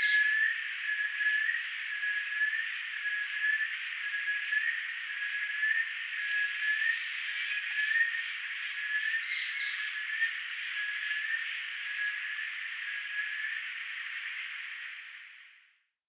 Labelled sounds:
Uniform Crake (Amaurolimnas concolor)
- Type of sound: song